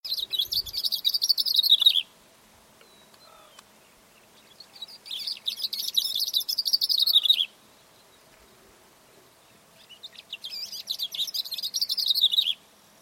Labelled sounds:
Cape Grassbird (Sphenoeacus afer)
- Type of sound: song
- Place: Grahamstown, Western District, Eastern Cape, South Africa
- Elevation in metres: 650
- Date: 2015-02-07 09:30
- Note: Bird seen in fynbos type habitat along a stream in a deep valley